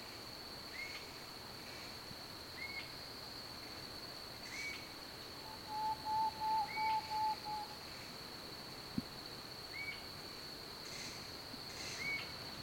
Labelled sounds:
Thrush-like Antpitta (Myrmothera campanisona)
- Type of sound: song